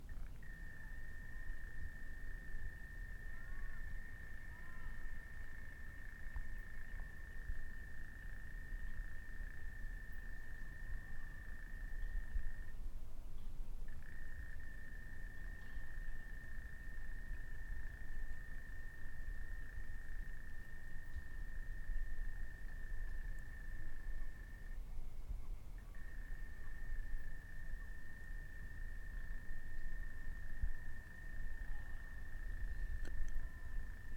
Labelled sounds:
European mole cricket (Gryllotalpa gryllotalpa)
- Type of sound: calling song
- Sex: male
- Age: adult
- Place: Arrondissement de Saint-Nazaire (near Saint-Joachim), Loire-Atlantique, Pays de la Loire, France
- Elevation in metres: 0
- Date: 2023-04-16 23:33